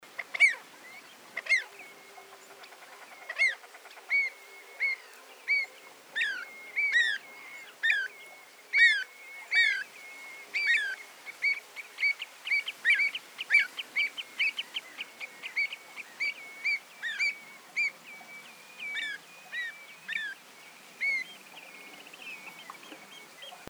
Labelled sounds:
Pied Avocet (Recurvirostra avosetta)
- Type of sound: call
- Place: Simmond's Pool, Teal Hide, Norfolk, England, United Kingdom
- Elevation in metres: 0
- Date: 2022-06-12 18:13